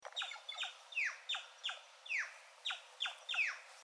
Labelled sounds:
Plush-crested Jay (Cyanocorax chrysops)
- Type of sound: song
- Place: Jaú, São Paulo, Brazil
- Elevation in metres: 650
- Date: 2011-02-11 13:30